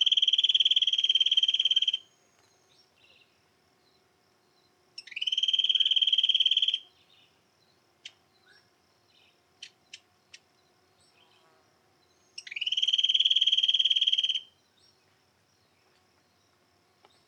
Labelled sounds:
Trilling Gnatwren (Ramphocaenus melanurus)